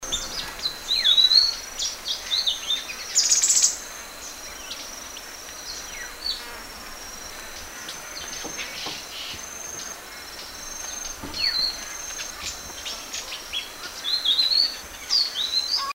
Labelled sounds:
Grey-headed Canary-flycatcher (Culicicapa ceylonensis)
- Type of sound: call, song
- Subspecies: calochrysea
- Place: Kaziranga National Park, Assam, India
- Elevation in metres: 90
- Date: 2012-11-24 09:00
- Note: In open forest next to the jeep trail